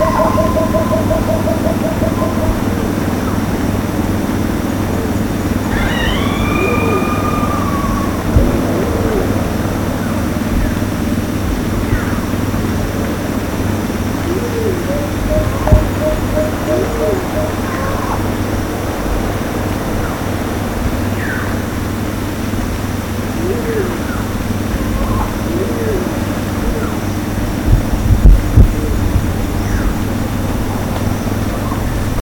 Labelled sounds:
Philippine Megapode (Megapodius cumingii)
- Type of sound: song